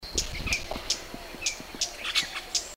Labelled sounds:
Scarlet-backed Flowerpecker (Dicaeum cruentatum)
- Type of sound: call
- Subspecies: cruentatum
- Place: Tea plantation, Golaghat, Assam, India
- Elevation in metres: 80
- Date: 2012-11-24 11:00
- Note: Seen high in one of the trees in the plantation